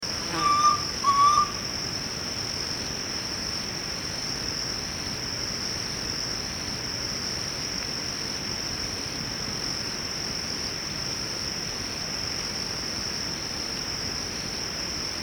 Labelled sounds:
White-throated Antpitta (Grallaria albigula)
- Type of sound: song
- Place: Jujuy; Calilegua National Park, Argentina
- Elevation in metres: 1200
- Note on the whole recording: Previously published on AVoCet as AV7993. Certainty: 100%. ID determined by: not specifically indicated; recordist normally sees birds recorded and indicates if any question; matches XC cuts. GPS: xeno-canto. digitized from cassette